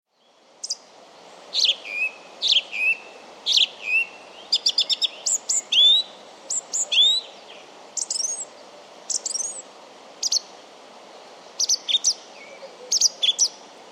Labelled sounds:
Song Thrush (Turdus philomelos)
- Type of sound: song
- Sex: male
- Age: adult
- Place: Sisalde, Ames, A Coruña, Galicia, Spain
- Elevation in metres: 30
- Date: 2023-03-06 18:30
- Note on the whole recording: Song at dusk of a male perched on a Black Locust (Robinia psudoacacia) in the Sar River Bank. Another Song Thrush sing at background